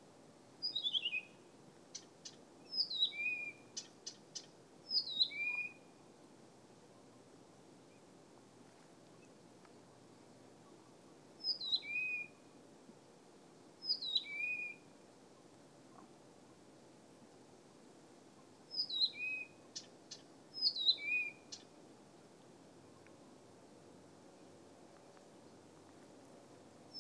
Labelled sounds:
Blyth's Reed Warbler (Acrocephalus dumetorum)
- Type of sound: song